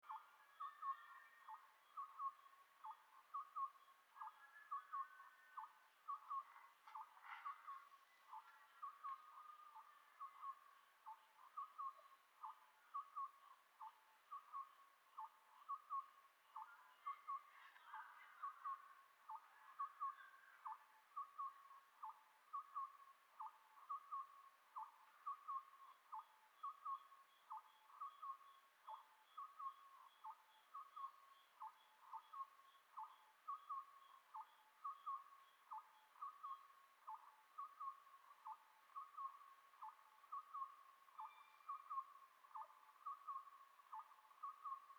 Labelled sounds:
Oriental Scops Owl (Otus sunia)
- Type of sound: song
- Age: adult
- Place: 天目山, Hangzhou, Zhejiang, China
- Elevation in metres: 600
- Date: 2023-05-02 20:40